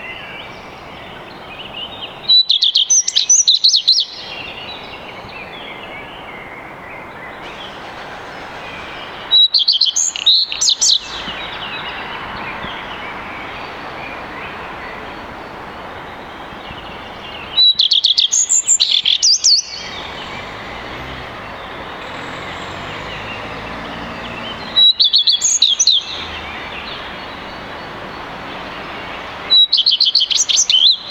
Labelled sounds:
Common Redstart (Phoenicurus phoenicurus)
- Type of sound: song